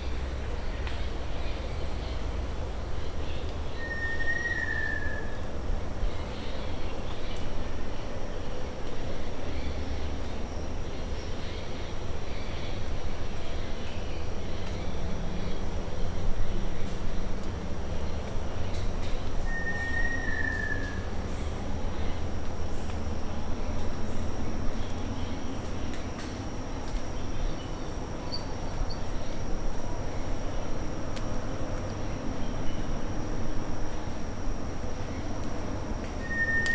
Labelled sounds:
Little Tinamou (Crypturellus soui)
- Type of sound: song